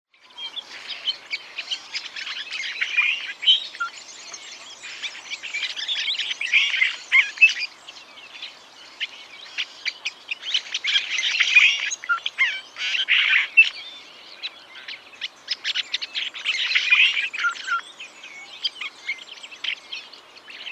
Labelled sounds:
Cape Sugarbird (Promerops cafer)
- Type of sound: song
- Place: Kirstenbosch Botanical Garden, Cape Town, Western Cape, South Africa
- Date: 2017-10-02 09:00